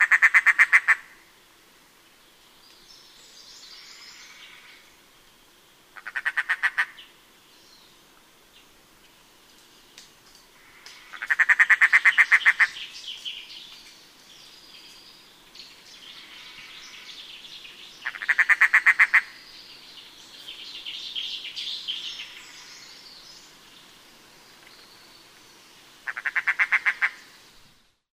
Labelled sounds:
Broad-billed Roller (Eurystomus glaucurus)
- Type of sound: call